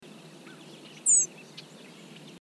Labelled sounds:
LeConte's Sparrow (Ammospiza leconteii)
- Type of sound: flight call
- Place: Afton Forest Preserve, DeKalb County, Illinois, United States
- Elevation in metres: 260
- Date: 2017-10-10 08:03